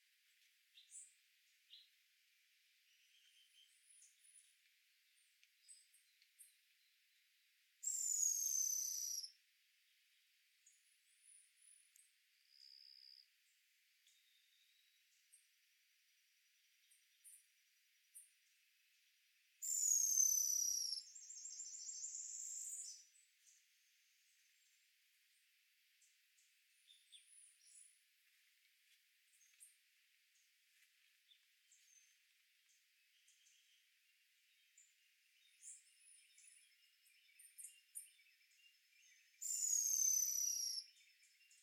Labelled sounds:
White-whiskered Puffbird (Malacoptila panamensis)
- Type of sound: song